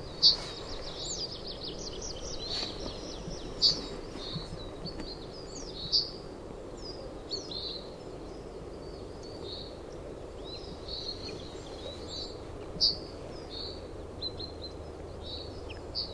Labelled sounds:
Yellowhammer (Emberiza citrinella)
- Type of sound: call